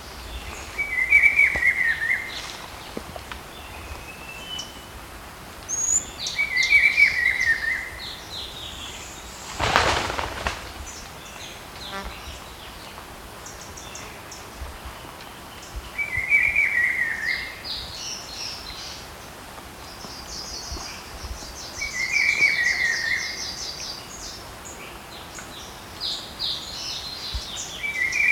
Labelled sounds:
Black-billed Peppershrike (Cyclarhis nigrirostris)
- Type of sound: song